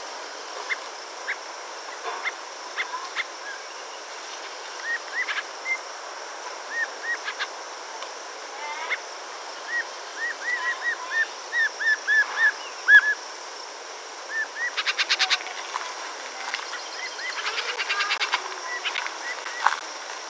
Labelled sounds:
Canada Jay (Perisoreus canadensis)
- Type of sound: song